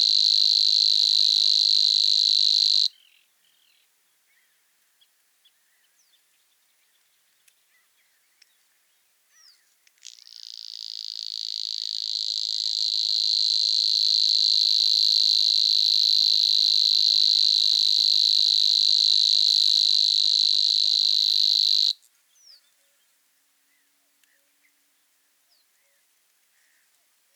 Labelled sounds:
Savi's Warbler (Locustella luscinioides)
- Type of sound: song